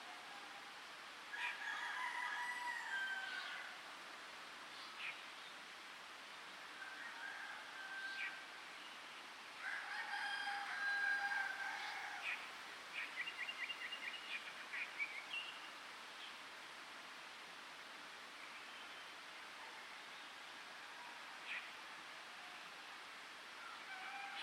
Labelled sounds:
Southern Marquesan Reed Warbler (Acrocephalus mendanae)